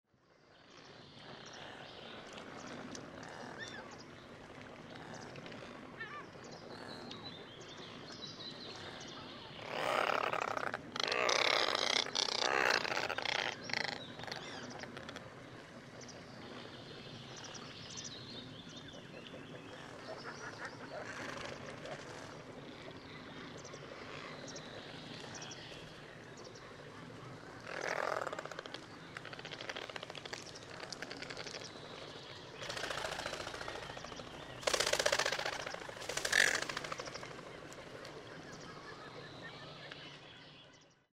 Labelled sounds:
Razorbill (Alca torda)
- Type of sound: call
- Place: Gotland Municipality, Gotland, Sweden
- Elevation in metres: 0
- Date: 2018-06-17 08:00